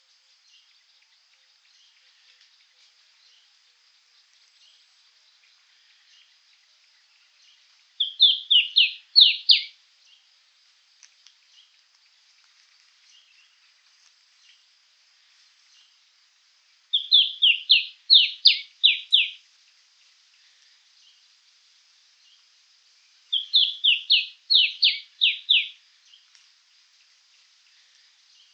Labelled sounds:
Splendid Sunbird (Cinnyris coccinigastrus)
- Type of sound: song